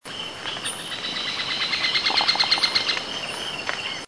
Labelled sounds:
Little Woodpecker (Veniliornis passerinus)
- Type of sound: song
- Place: Pernambuco, Igarassu, Usina São José, Brazil
- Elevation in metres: 4
- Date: 2005-10-10